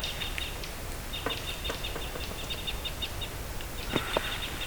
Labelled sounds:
Hispaniolan Crossbill (Loxia megaplaga)
- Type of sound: flight call
- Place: Zapoten, Dominican Republic
- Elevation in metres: 2000
- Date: 2013-11-02 10:30
- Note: The bird was seen in an area with extensive stands of pinus occidentalis. The bird was perched near the top of the tree. Equipment: Olympus LS10 equipped with a Sennheiser MKE-400 short shotgun microphone. Modifications to the file: cropped at both ends and amplified by a factor of four